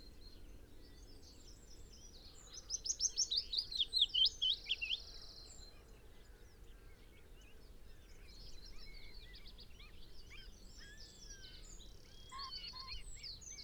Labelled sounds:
Willow Warbler (Phylloscopus trochilus)
- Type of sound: song
- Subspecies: trochilus
- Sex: male
- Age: adult
- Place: Ryedale District (near West Lutton), North Yorkshire, England, United Kingdom
- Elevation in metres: 90
- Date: 2022-04-17 06:24
- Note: Willow warbler song ... not edited ...background noise